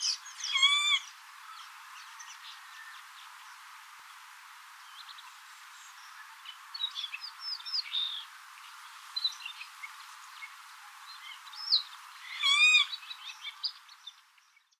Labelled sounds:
Golden-tailed Woodpecker (Campethera abingoni)
- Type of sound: call
- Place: City of Matlosana (near Klerksdorp), Southern DC, North West, South Africa
- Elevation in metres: 1300
- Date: 2020-01-01 16:30